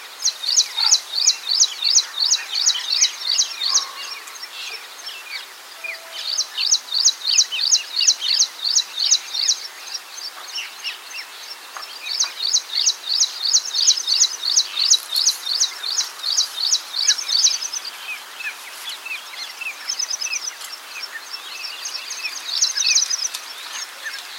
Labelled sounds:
Ashy Prinia (Prinia socialis)
- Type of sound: song
- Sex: male
- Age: adult
- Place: Bharatpur (near Malah), Bharatpur Division, Rajasthan, India
- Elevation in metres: 170
- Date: 2023-02-22 08:00
- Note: Two in bushes in fields near Mallah